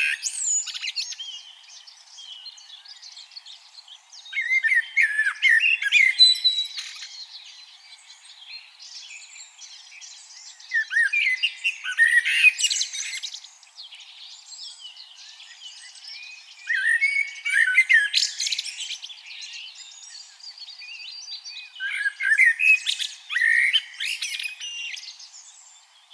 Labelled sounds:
Common Blackbird (Turdus merula)
- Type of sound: song